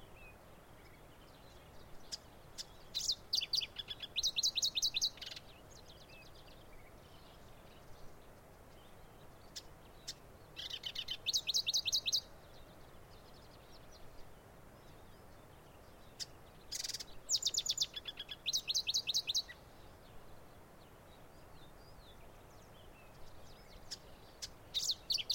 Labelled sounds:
Dusky Sunbird (Cinnyris fuscus)
- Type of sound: song